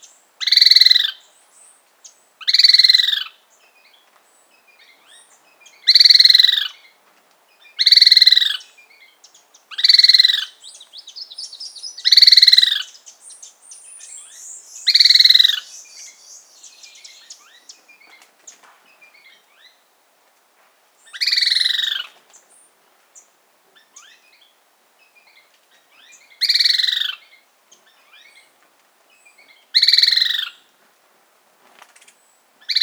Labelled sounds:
Perija Tapaculo (Scytalopus perijanus)
- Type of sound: song